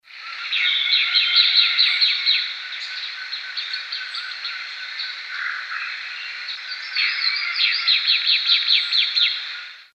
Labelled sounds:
Three-striped Flycatcher (Conopias trivirgatus)
- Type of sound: song
- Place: Reserva Itabo, Itaipu, Paraguay
- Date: 2003-09-03